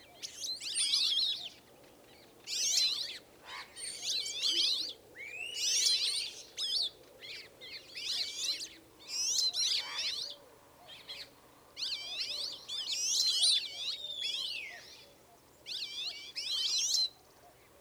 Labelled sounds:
Rock Sparrow (Petronia petronia)
- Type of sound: call